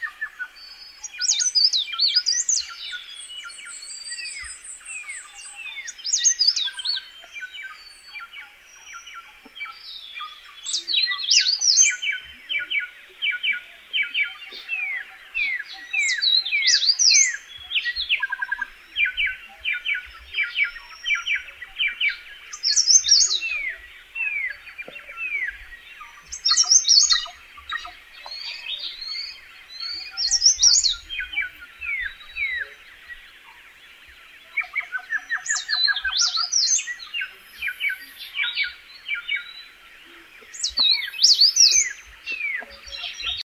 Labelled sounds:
Timor Leaf Warbler (Phylloscopus presbytes)
- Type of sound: song